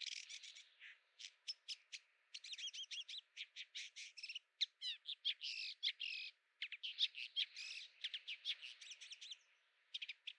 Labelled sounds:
Woodchat Shrike (Lanius senator)
- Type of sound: song